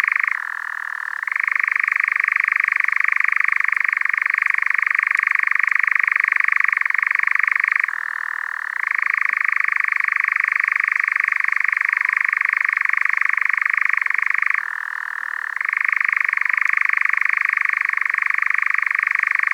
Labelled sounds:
European Nightjar (Caprimulgus europaeus)
- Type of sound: song